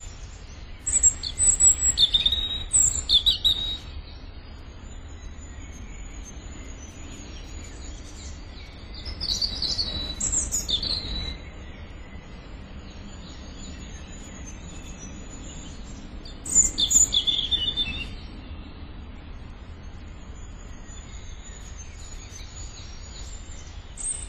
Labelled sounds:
European Robin (Erithacus rubecula)
- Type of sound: song
- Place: Železná Ruda, Klatovy, Plzeňský kraj, Czech Republic
- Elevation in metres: 800
- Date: 2020-06-24 04:30